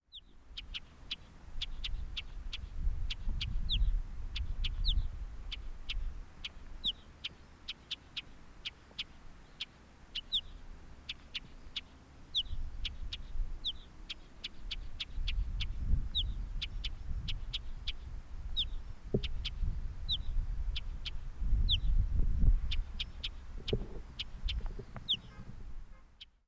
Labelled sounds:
Northern Wheatear (Oenanthe oenanthe)
- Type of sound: alarm call
- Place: Talbiun Lodge, Khujirt, Övörkhangai, Mongolia
- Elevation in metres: 1600
- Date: 2019-07-17 08:00